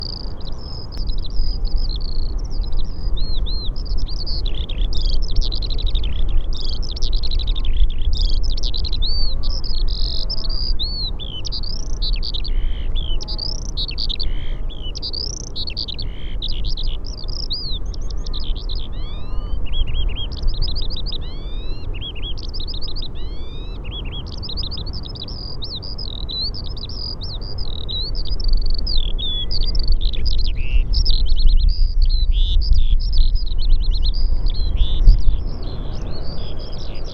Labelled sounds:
Eurasian Skylark (Alauda arvensis)
- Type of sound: imitation, song
- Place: Coddstown, Wexford, County Wexford, Ireland
- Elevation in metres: 0
- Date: 2022-04-16 08:30
- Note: Mimicry of oystercatcher, lapwing, etc